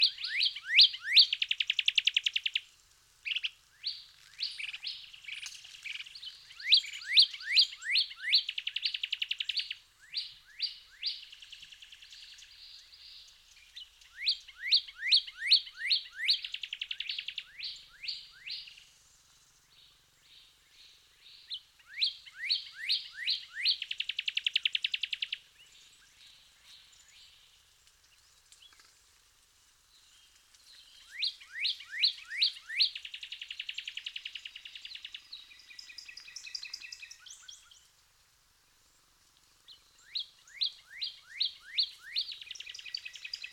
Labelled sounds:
Northern Cardinal (Cardinalis cardinalis)
- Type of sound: song
- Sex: male
- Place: Ahome, Sinaloa, Mexico
- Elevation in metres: 50
- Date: 2020-03-14 08:30
- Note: wildtronics mono amplified , DR05 tascam audacity normalized -10 db. aufilter at least two males responding each other